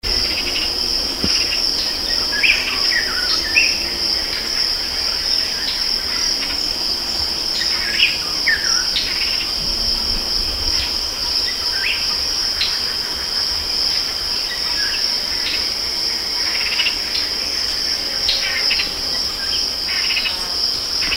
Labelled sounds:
African Hill Babbler (Sylvia abyssinica)
- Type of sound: call
- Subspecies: monachus
- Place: Mount Cameroon, Cameroon
- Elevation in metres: 800
- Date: 2012-03-27